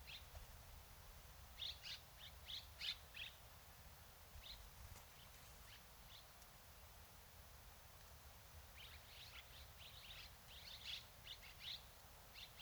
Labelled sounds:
Red-rumped Swallow (Cecropis daurica)
- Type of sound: flight call